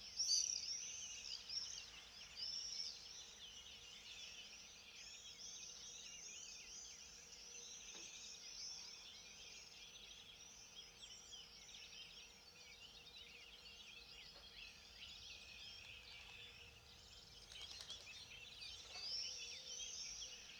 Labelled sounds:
Common Swift (Apus apus)
- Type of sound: flight call